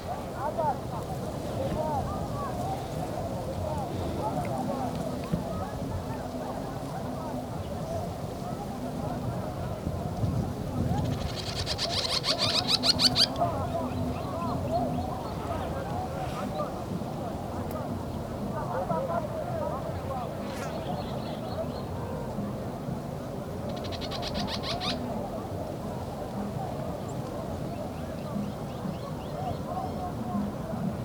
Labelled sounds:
Scissor-tailed Kite (Chelictinia riocourii)